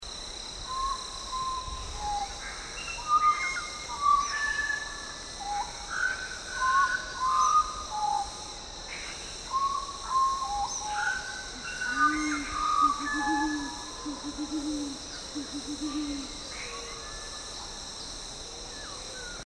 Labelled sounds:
Hooded Butcherbird (Cracticus cassicus)
- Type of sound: song
- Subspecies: cassicus
- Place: Lae, Morobe Province, Papua New Guinea
- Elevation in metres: 20
- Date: 1996-08-16
- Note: Reference: NG5: 1:04:10-1:05:26